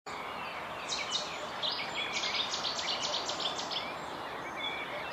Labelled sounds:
Cetti's Warbler (Cettia cetti)
- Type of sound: song
- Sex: male
- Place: parque del alamillo, sevilla, andalucía, Spain
- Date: 2015-04-29
- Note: El hábitat es un gran parque periurbano conectado con el río Guadalquivir. La práctica totalidad de su vegetación es autóptona y dispone además de dos buenas lagunas